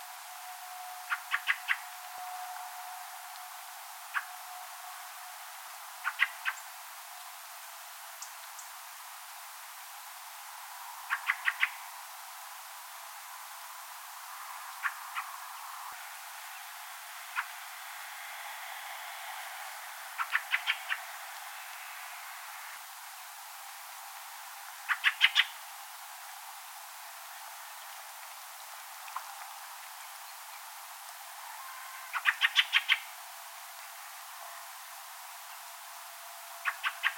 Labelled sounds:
Fieldfare (Turdus pilaris)
- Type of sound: call
- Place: Momas, Pyrénées-Atlantiques, Aquitaine, France
- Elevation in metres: 150
- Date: 2015-02-03 16:00